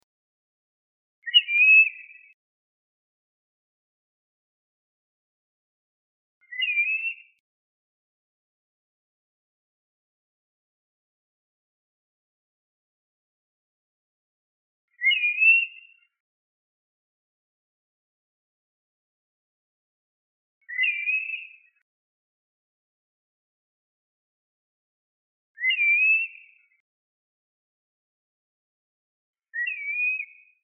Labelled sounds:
Grey Plover (Pluvialis squatarola)
- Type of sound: flight call
- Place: Tullgarnsnäs, Hölö, Södermanland, Sweden
- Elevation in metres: 10
- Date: 2020-10-12 09:45